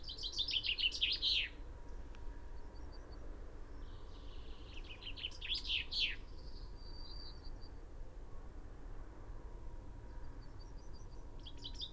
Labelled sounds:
Common Chaffinch (Fringilla coelebs)
- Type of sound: call, song
- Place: Ryedale District (near Helperthorpe), North Yorkshire, England, United Kingdom
- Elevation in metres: 80
- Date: 2018-02-26 06:08
- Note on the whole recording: Chaffinch song ... not filtered ... parabolic ... background noise ... after 3 minutes a barn owl drifted past ... the bird stopped calling ... a wren alarms calls ... the bird then called ... breaking into song at 4mins 30 seconds ... no idea if any of this is connected ..? probably not ..?